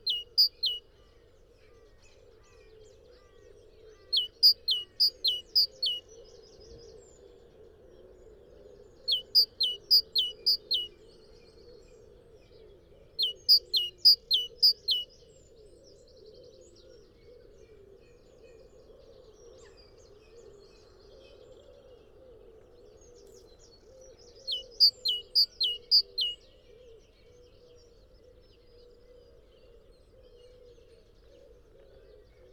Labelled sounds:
Great Tit (Parus major)
- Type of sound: song